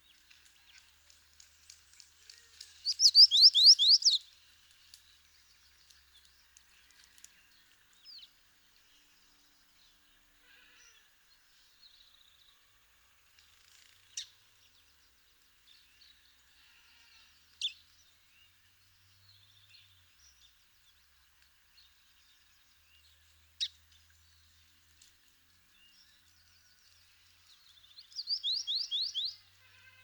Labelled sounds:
Cinnamon-rumped Seedeater (Sporophila torqueola)